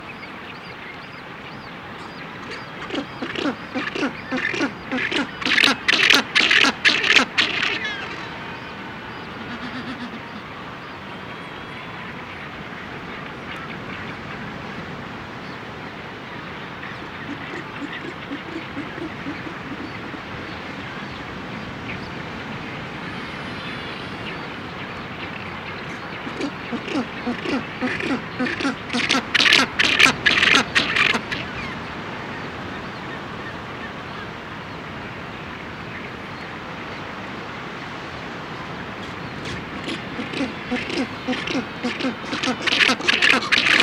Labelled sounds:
Southern Rockhopper Penguin (Eudyptes chrysocome)
- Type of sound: song
- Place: New Island, Islas Malvinas-Falklands Islands, United Kingdom
- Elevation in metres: 30
- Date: 2017-12-22 09:00